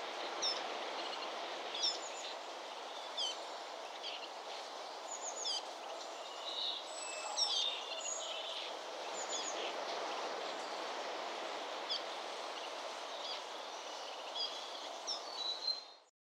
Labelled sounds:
Eurasian Blackcap (Sylvia atricapilla)